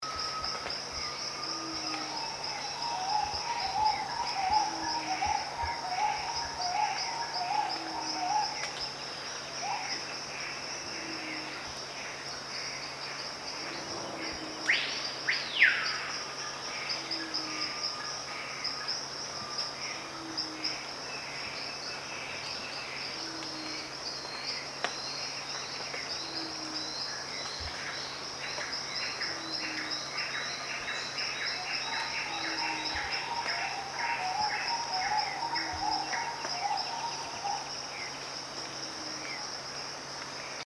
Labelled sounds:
Marbled Wood Quail (Odontophorus gujanensis)
- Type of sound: song
- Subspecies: gujanensis
- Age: adult
- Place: Parauapebas, Para, Brazil
- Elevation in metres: 440
- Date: 2020-02-29 07:00